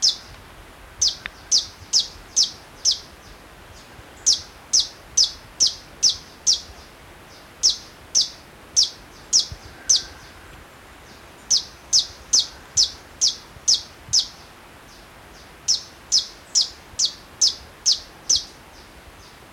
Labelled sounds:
Brown Violetear (Colibri delphinae)
- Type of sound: song